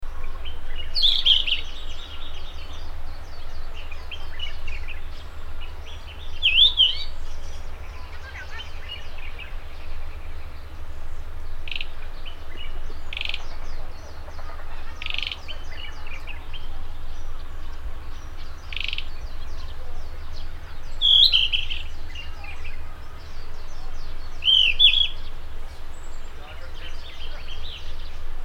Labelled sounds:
Yellow-rumped Flycatcher (Ficedula zanthopygia)
- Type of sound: call, song
- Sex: male
- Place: Yang County, Shaanxi, China
- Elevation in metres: 1000
- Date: 2012-05-25 10:10
- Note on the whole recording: Altitude is a guess. Pair together in a huge tree at the edge of agriculture. Same bird as on XC110030